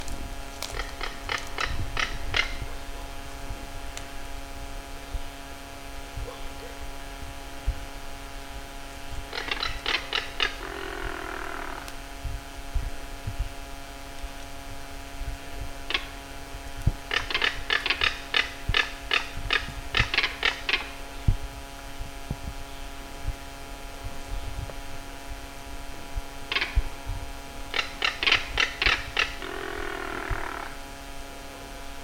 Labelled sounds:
Crested Caracara (Caracara plancus)
- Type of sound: song
- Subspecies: plancus
- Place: Piedade de Caratinga, Minas Gerais, Brazil
- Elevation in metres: 900
- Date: 2017-09-01 07:00